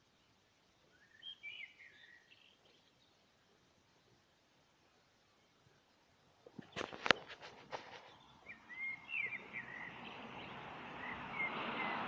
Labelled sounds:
Common Blackbird (Turdus merula)
- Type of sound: song